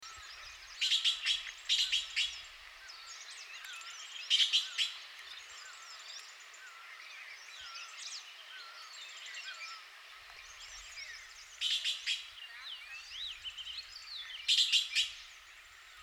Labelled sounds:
Red-billed Blue Magpie (Urocissa erythroryncha)
- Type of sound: call
- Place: Chafi, Uttarakhand, India
- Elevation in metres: 1900
- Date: 2016-04-07 07:00